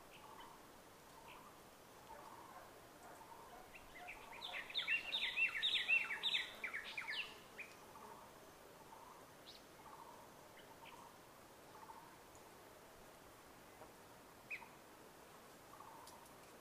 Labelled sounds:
Bronzed Drongo (Dicrurus aeneus)
- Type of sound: song